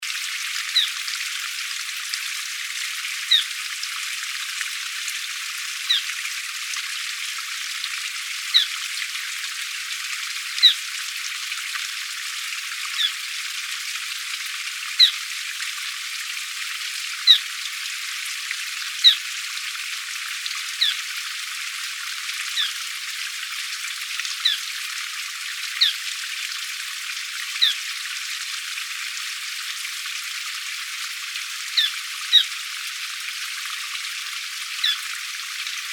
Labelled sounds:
Tschudi's Tapaculo (Scytalopus acutirostris)
- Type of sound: song?
- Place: Chilifruta, Junín, Peru
- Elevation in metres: 3350
- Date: 2008-04-30 13:46
- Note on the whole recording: Duet. Response to playback. ID by Dan Lane